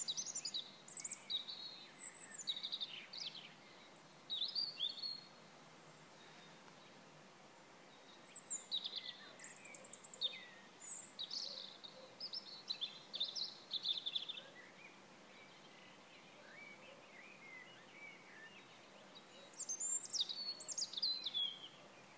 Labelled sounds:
European Robin (Erithacus rubecula)
- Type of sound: song
- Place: Bechyně, Tábor District, South Bohemian Region, Czech Republic
- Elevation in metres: 400
- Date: 2015-04-06 20:00